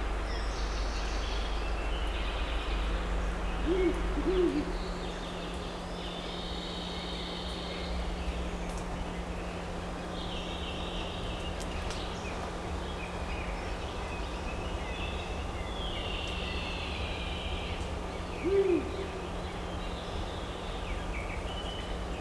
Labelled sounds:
Ural Owl (Strix uralensis)